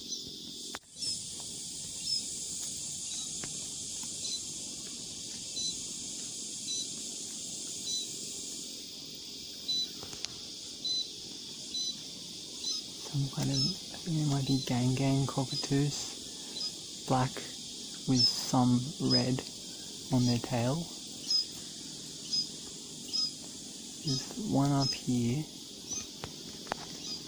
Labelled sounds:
Glossy Black Cockatoo (Calyptorhynchus lathami)
- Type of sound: begging call